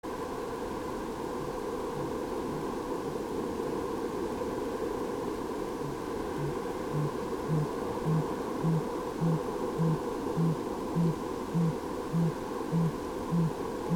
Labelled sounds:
Japanese Scops Owl (Otus semitorques)
- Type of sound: song
- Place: Khasansky District, Primorsky Krai, Russian Federation
- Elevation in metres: 60
- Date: 2016-04-11 02:30